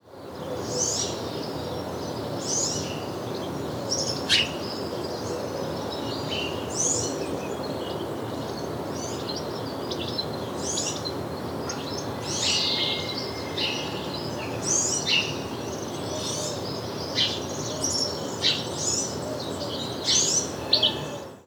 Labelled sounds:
European Serin (Serinus serinus)
- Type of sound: call, flight call
- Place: Urbanização Mato Santo Espírito, Tavira, Faro, Portugal
- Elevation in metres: 30
- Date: 2021-02-16 07:35